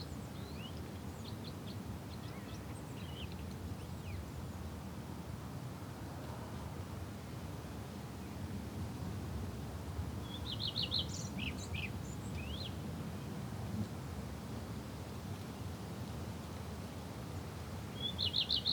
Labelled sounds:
Common Redstart (Phoenicurus phoenicurus)
- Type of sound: song